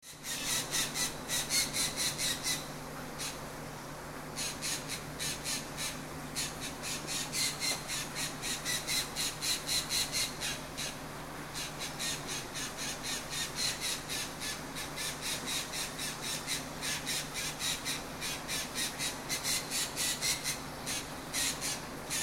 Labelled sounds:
Bushy-crested Jay (Cyanocorax melanocyaneus)
- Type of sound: call
- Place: Finca El Pilar, San Cristobal El Bajo, Sacatepequez, Guatemala
- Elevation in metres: 1600
- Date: 2010-08-25
- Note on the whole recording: Calls from one individual in flock of 5+, then second bird also calling from 25sec onward. Considerable background stream noise